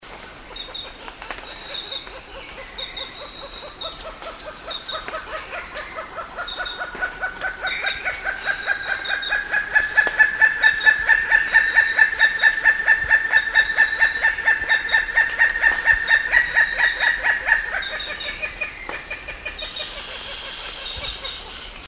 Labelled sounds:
Grey-headed Kite (Leptodon cayanensis)
- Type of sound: song
- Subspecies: cayanensis
- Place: Finca Cuatro Rios, San Miguel de Los Bancos, Pichincha, Ecuador
- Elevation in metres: 800
- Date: 2000-12-19 09:30